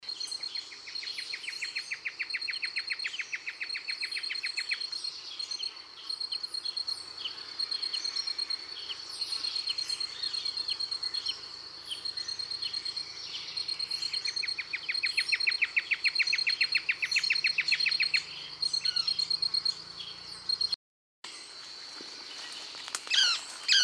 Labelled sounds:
Black-hooded Antwren (Formicivora erythronotos)
- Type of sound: call, song
- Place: 6km north of Perequê, RJ, Brazil
- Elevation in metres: 20
- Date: 2001-09-10 08:14